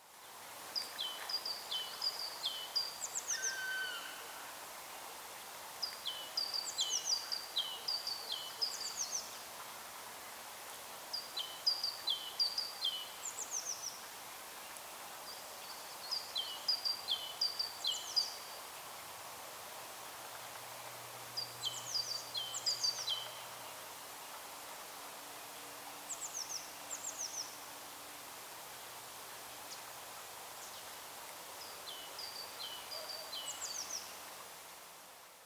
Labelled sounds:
Great Tit (Parus major)
- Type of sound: song
- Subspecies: major
- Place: Cornelly, Péron, Ain, France
- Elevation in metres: 480
- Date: 2014-01-10 09:30